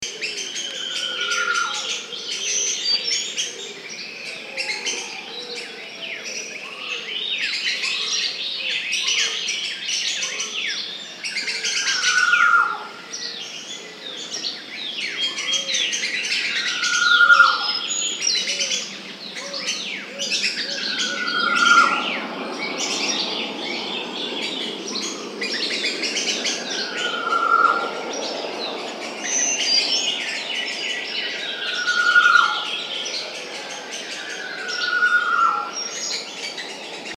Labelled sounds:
Tanimbar Oriole (Oriolus decipiens)
- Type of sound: song
- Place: Tanimbar Islands: Site 1 Yamdena, Maluku, Indonesia
- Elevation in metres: 60
- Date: 2013-10-30 07:30